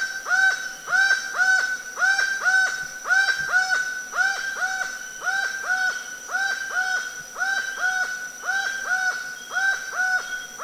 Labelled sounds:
Laughing Falcon (Herpetotheres cachinnans)
- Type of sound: song